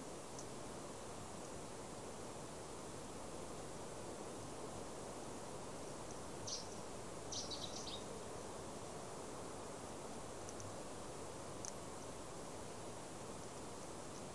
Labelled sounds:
Cetti's Warbler (Cettia cetti)
- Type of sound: song